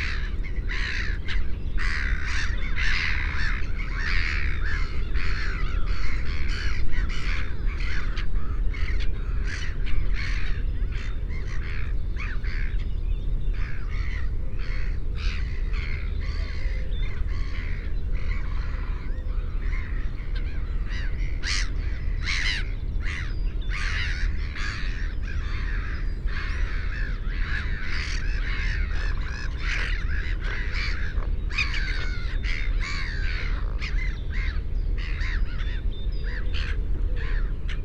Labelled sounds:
Black-headed Gull (Chroicocephalus ridibundus)